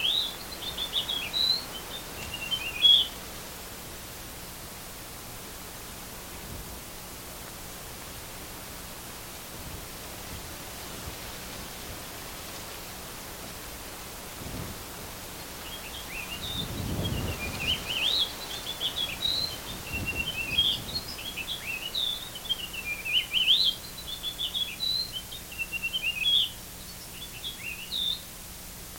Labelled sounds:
Russet-crowned Warbler (Myiothlypis coronata)
- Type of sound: song